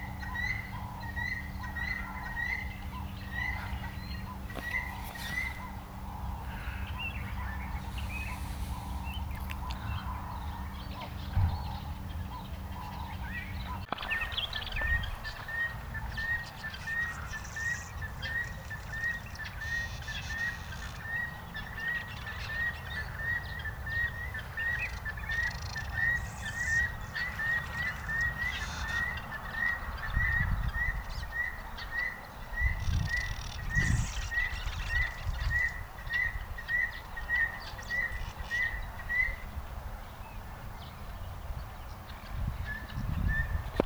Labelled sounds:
Helmeted Guineafowl (Numida meleagris)
- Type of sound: call